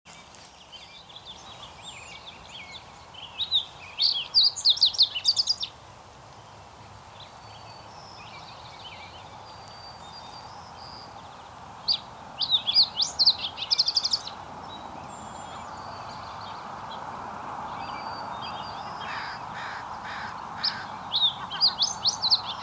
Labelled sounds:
Sooty Fox Sparrow (Passerella unalaschcensis)
- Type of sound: call, song
- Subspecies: townsendi
- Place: Port Townsend, Jefferson County, Washington, United States
- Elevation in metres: 20
- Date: 2021-03-23 08:00
- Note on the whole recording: Apparent over-wintering townsendi giving full song, plus a second bird giving two "sip" calls